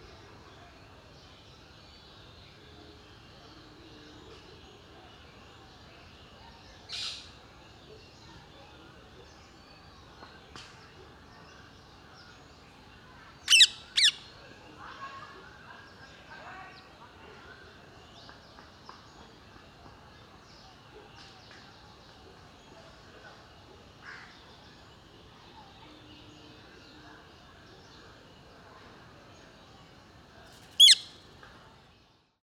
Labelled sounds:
Rose-ringed Parakeet (Psittacula krameri)